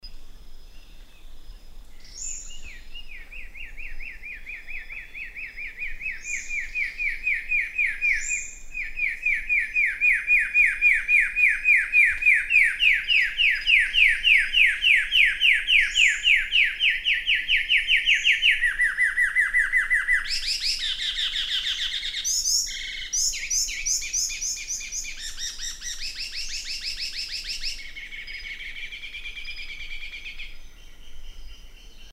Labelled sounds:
Carmiol's Tanager (Chlorothraupis carmioli)
- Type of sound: song
- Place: Altos del Torreon, Altos de Cerro Azul, Eastern Panama, Panama
- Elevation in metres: 850
- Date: 2009-03-29